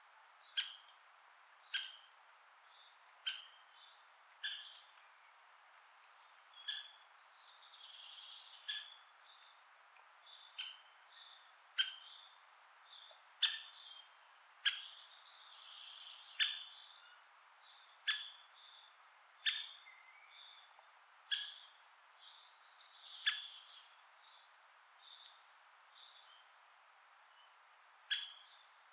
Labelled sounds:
White-backed Woodpecker (Dendrocopos leucotos)
- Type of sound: alarm call, call
- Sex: female
- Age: adult
- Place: Rozsypaniec, Gmina Lutowiska, Bieszczady County, Podkarpackie, Poland
- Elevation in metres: 1000
- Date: 2020-05-13 13:00
- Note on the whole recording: near the nest, finally she fed nestlings